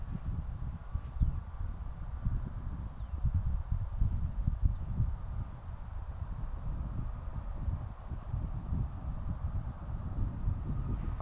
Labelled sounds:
Snow Bunting (Plectrophenax nivalis)
- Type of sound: call, flight call
- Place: Gmina Reńska Wieś (near Reńska Wieś), Powiat kędzierzyńsko-kozielski, Opolskie, Poland
- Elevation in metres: 180
- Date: 2023-12-07 09:30
- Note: Plectrophenax nivalis?